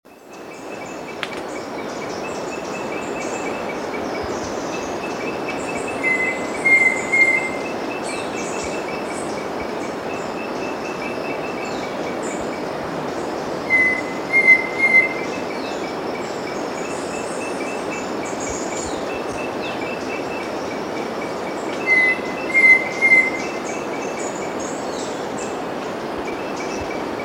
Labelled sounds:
White-bellied Antpitta (Grallaria hypoleuca)